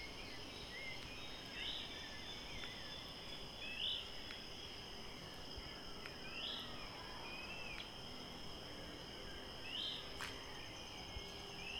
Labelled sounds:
Fuscous Flycatcher (Cnemotriccus fuscatus)
- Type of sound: dawn song